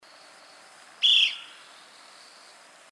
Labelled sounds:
Scalloped Woodcreeper (Lepidocolaptes falcinellus)
- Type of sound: call
- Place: Monte Verde, Camanducaia, Minas Gerais, Brazil
- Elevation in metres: 1550
- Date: 2018-12-01 18:40